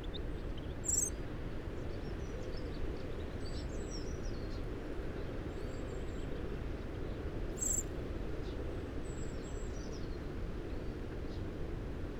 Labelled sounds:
Common Blackbird (Turdus merula)
- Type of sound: call